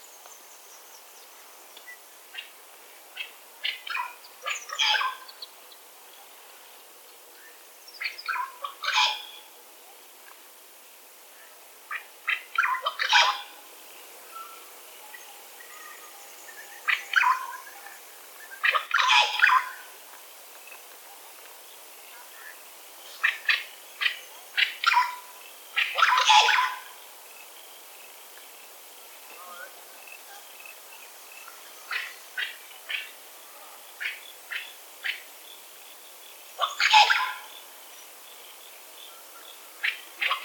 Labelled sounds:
Yellow Wattlebird (Anthochaera paradoxa)
- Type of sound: song
- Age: adult
- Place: Risdon Brook Reserve, Risdon, City of Clarence, Tasmania, Australia
- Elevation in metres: 0
- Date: 2022-08-22 11:40
- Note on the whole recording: EDITS POST PRODUCTION: Noise Reduction 12db with sensitivity 6.00. High Pass Filter 400 Hz with roll off 24db Birds singing high up in the canopy where more often heard than seen